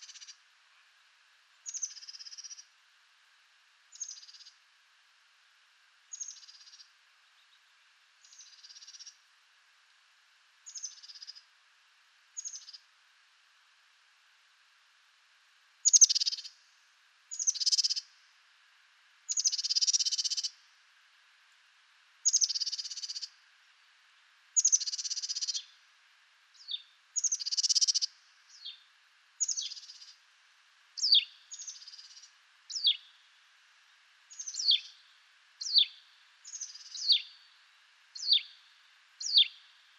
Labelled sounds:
Hutton's Vireo (Vireo huttoni)
- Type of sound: song